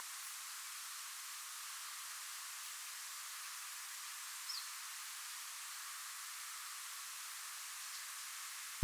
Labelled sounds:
Ortolan Bunting (Emberiza hortulana)
- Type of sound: flight call
- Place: Maarn, Utrechtse Heuvelrug, Utrecht, Netherlands
- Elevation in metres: 10
- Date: 2018-08-23 02:00